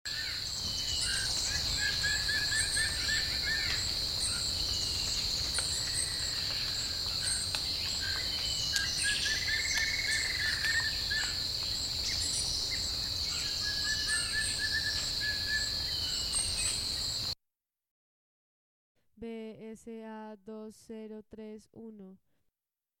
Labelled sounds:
Wing-barred Piprites (Piprites chloris)